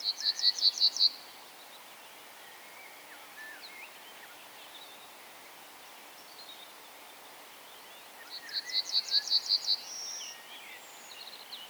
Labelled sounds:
Yellowhammer (Emberiza citrinella)
- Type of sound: song